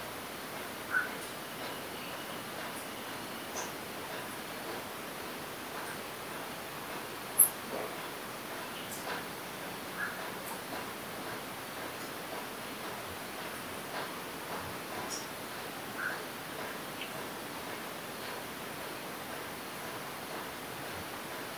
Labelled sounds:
Black-crowned Night Heron (Nycticorax nycticorax)
- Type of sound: flight call